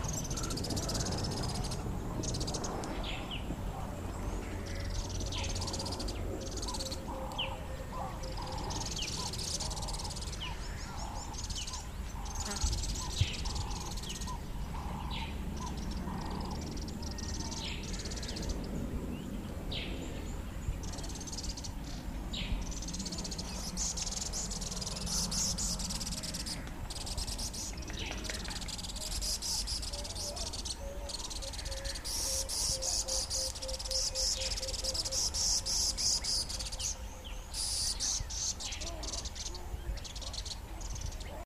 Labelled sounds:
Burnt-necked Eremomela (Eremomela usticollis)
- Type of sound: call